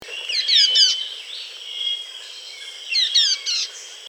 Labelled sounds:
Long-winged Antwren (Myrmotherula longipennis)
- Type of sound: call
- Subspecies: paraensis
- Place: Cristalino Jungle Lodge, MT, Brazil
- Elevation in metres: 250
- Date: 2009-09-10 09:45